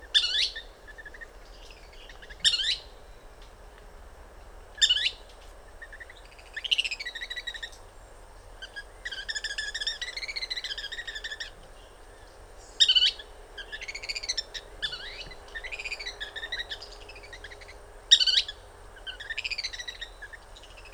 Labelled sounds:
Thick-billed Kingbird (Tyrannus crassirostris)
- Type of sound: call
- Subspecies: pompalis
- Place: Isla del Rey, Nayarit, San Blas, Nayarit, Mexico
- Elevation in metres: 10
- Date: 2019-02-01 10:00
- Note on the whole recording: wildtronics mono amplified tascam Dr05 exitement calls